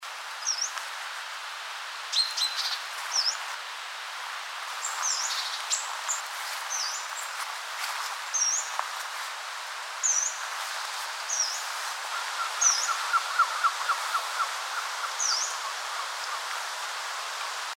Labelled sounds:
Yellow-browed Warbler (Phylloscopus inornatus)
- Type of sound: call
- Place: Hel, Powiat pucki, Pomorskie, Poland
- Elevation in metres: 0
- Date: 2022-09-14 07:00